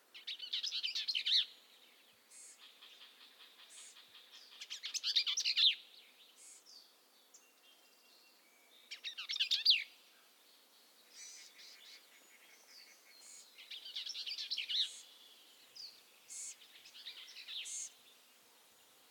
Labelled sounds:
Bell's Vireo (Vireo bellii)
- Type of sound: song